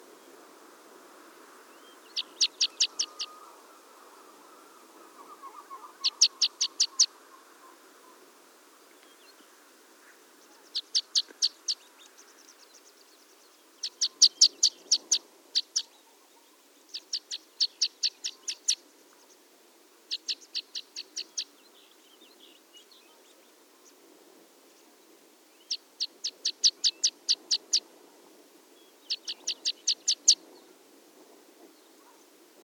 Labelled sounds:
Water Pipit (Anthus spinoletta)
- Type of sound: call
- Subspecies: blakistoni
- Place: Bayankhongorijn Khukh Nuur peak, Mongolia
- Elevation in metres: 3100
- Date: 2013-05-31 20:30